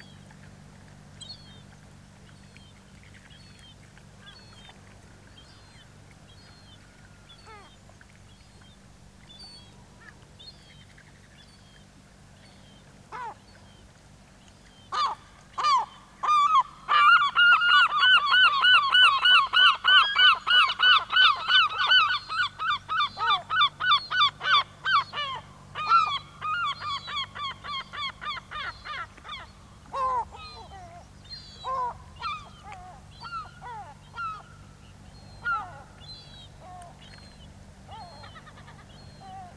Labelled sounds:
European Herring Gull (Larus argentatus)